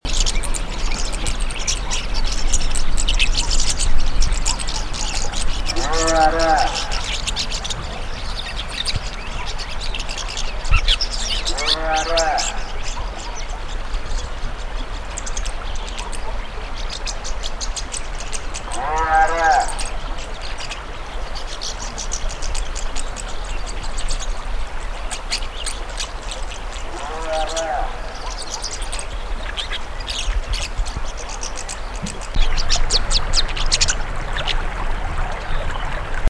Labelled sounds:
Rosy Starling (Pastor roseus)
- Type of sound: call
- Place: Dzhabagly village, southern Kazakhstan province, Kazakhstan
- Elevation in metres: 1100
- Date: 2008-06-03 18:02